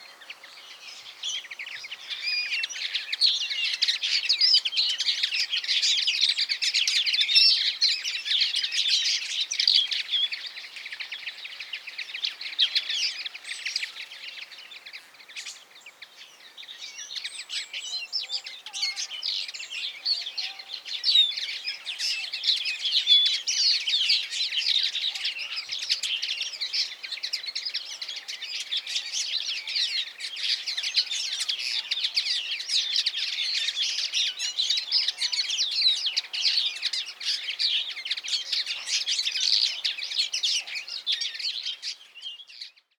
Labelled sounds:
Common Linnet (Linaria cannabina)
- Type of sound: call
- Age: adult, juvenile
- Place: Chassey, Côte-d'Or, Bourgogne-Franche-Comté, France
- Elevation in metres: 311
- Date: 2021-09-16 15:00